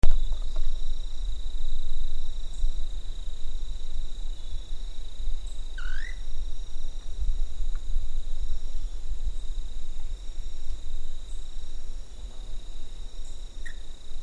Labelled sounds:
Northern Bentbill (Oncostoma cinereigulare)
- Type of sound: song
- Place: Lagos de Montebello, Chiapas, Mexico
- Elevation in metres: 1500
- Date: 2007-06-16 11:00